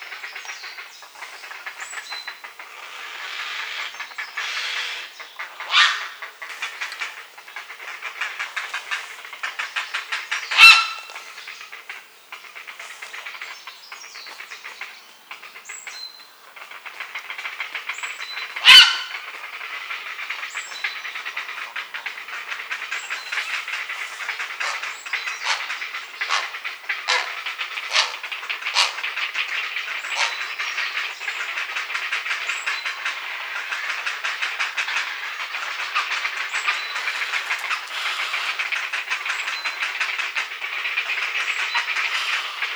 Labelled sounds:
Grey Heron (Ardea cinerea)